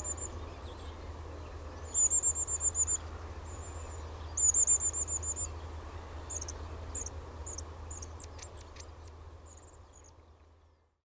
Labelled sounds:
Long-tailed Tit (Aegithalos caudatus)